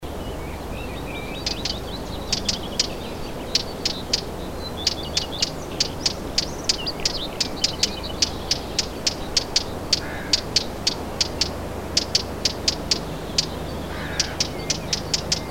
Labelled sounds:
Eurasian Blackcap (Sylvia atricapilla)
- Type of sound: call
- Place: Korshavn, Denmark
- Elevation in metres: 4
- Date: 2020-05-05 07:00